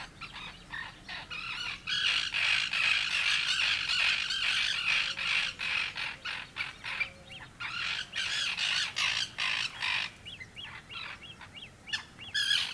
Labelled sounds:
Common Tern (Sterna hirundo)